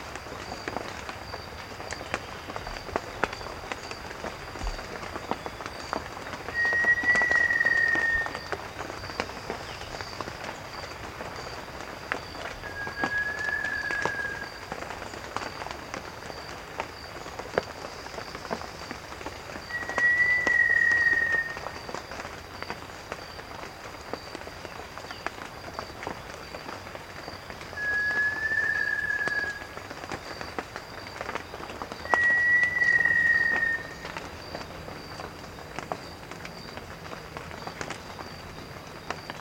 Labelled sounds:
Little Tinamou (Crypturellus soui)
- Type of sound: song